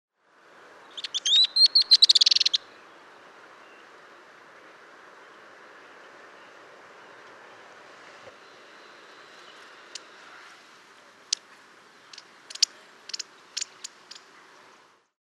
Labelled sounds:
Dark-bellied Cinclodes (Cinclodes patagonicus)
- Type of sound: call, song
- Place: Quetalmahue, Chiloé, X Región, Chile
- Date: 2018-12-04 19:00